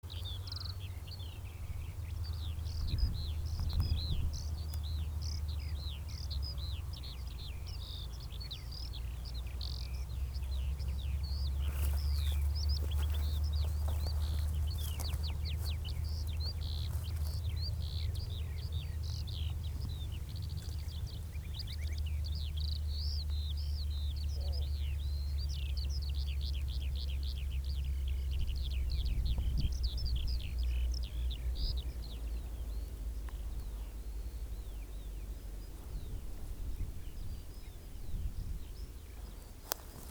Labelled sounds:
Eurasian Skylark (Alauda arvensis)
- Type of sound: song
- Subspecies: arvensis
- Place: Sharlyksky District, Orenburgskaya oblast, Russian Federation
- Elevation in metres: 200
- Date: 2014-04-27 09:00